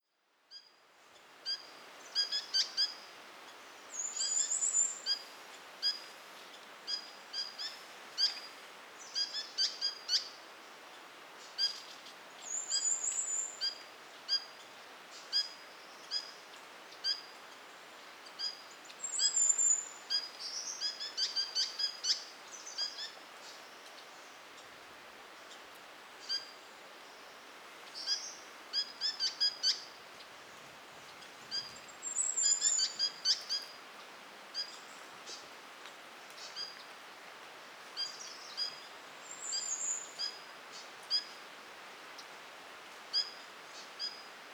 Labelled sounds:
White-throated Fantail (Rhipidura albicollis)
- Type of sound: call
- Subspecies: atrata
- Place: Mount Kinabalu power station, Sabah, Borneo, Malaysia
- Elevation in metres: 1900
- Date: 2017-12-30 07:39
- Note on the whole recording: Seen calling for several minutes